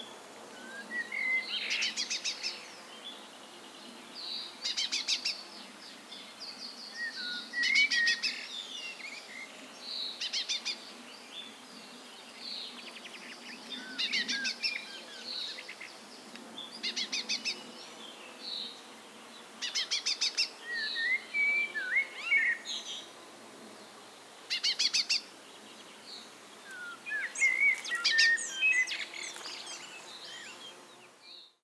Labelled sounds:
Common Chaffinch (Fringilla coelebs)
- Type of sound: call